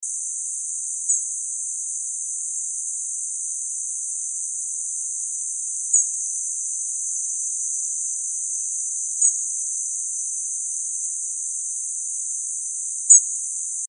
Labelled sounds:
European Robin (Erithacus rubecula)
- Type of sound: flight call
- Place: Lommel, Limburg, Vlaanderen, Belgium
- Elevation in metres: 50
- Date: 2018-10-24 07:41